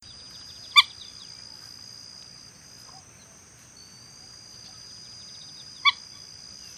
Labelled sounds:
Common Gallinule (Gallinula galeata)
- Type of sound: song
- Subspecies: galeata
- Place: Santa Rita do Novo Destino, Goiás, Chácara Jayrson, Brazil
- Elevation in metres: 500
- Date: 2019-06-14 8:45